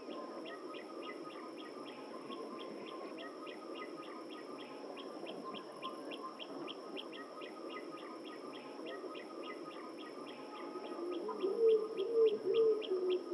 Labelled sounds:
Western Bronze-naped Pigeon (Columba iriditorques)
- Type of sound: song
- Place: Buhoma, Bwindi Impenetrable Forest, Uganda
- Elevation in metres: 1500
- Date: 2015-03-01 11:12